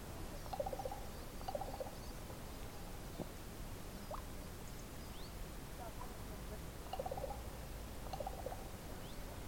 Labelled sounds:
Northern Raven (Corvus corax)
- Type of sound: call
- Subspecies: corax
- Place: Băile Tușnad, Baile Tusnad, Harghita County, Romania
- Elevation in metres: 950
- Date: 2015-08-23 17:26
- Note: No modification. Gurgling call from a Raven sitting in a tree. Mostly coniferous forest around a lake